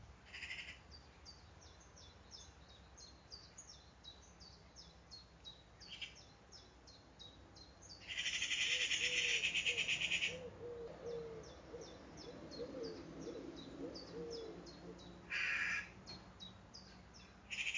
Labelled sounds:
Eurasian Magpie (Pica pica)
- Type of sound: call
- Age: adult
- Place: COMINES-WARNETON, Comines, Jardin, HAINAUT, WALLONIE., Belgium
- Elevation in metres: 20
- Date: 2020-06-10 09:00
- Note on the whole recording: A l'aide d'AUDACITY, j'ai modifié la bande en supprimant les bruits inutiles et en diminuant le bruit de fond. Au jardin, deux pies "conversaient" par cris